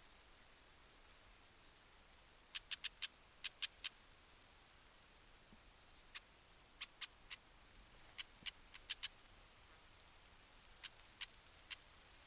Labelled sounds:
Booted Warbler (Iduna caligata)
- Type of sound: call